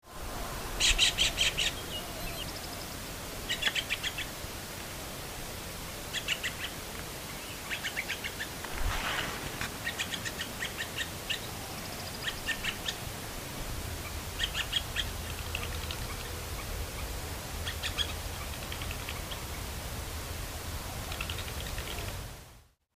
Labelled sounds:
Woodhouse's Scrub Jay (Aphelocoma woodhouseii)
- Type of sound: call
- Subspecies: woodhouseii
- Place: Garner St Pk, Uvalde Co., TX, United States
- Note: Juvenile? The bird was also making a curious rattling sound that can be heard near the end of the cut